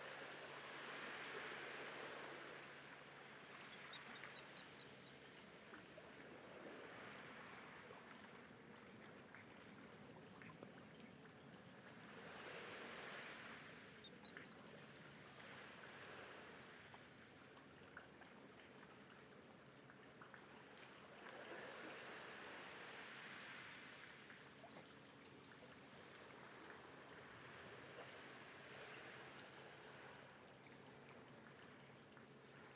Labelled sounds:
Black Guillemot (Cepphus grylle)